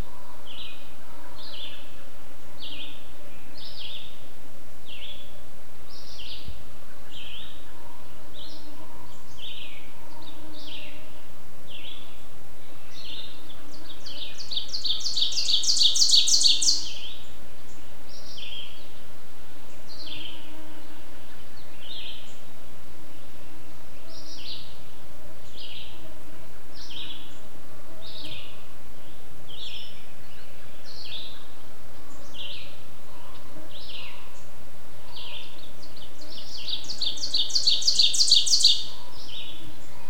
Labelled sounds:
Ovenbird (Seiurus aurocapilla)
- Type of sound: song